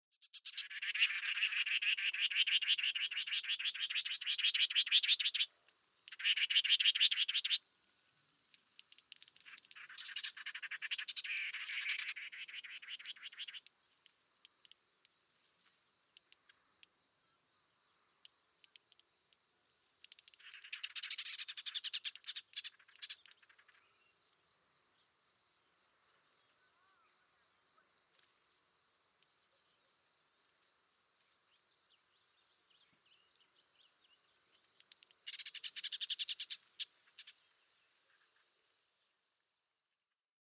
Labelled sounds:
Boucard's Wren (Campylorhynchus jocosus)
- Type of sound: call
- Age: adult
- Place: Monte Albán, Santa Cruz Xoxocotlán, Oaxaca, Mexico
- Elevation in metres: 1900
- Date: 2013-08-12 15:11